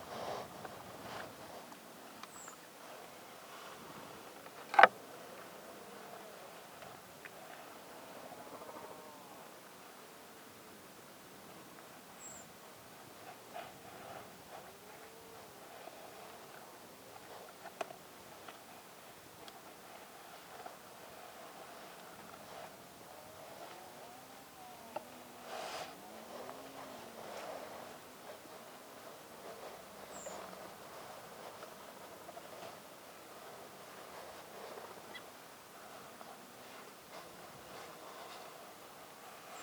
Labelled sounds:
Atlantic Puffin (Fratercula arctica)